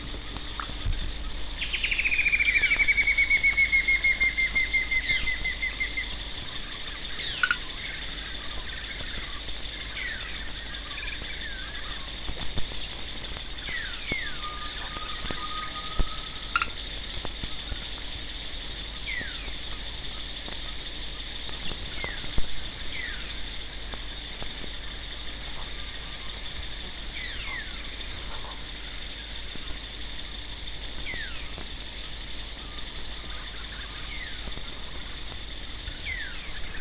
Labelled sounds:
Straight-billed Woodcreeper (Dendroplex picus)
- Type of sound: song
- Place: Noel Kempff Mercado National Park, Flor de Oro, Bolivia
- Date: 2002-12-06 18:30
- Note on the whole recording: Distance to mike: 100 m. two songs. Habitat: Evergreen lowland forest, Cocha side: marshy areas fringing ox-bow lakes. Ref: NKM13A204